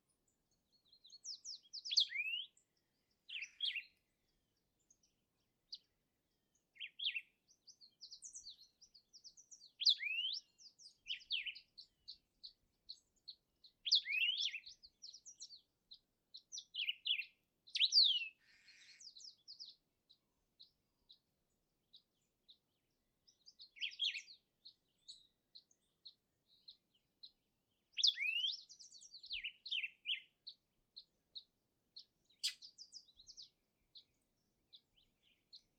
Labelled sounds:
Cuban Vireo (Vireo gundlachii)
- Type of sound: song